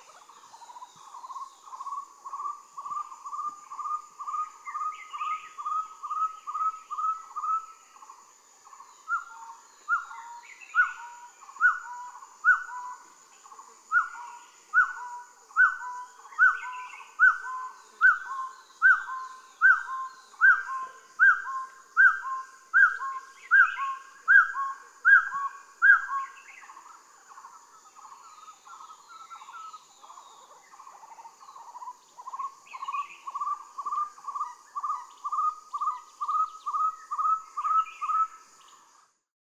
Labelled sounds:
White-cheeked Partridge (Arborophila atrogularis)
- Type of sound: song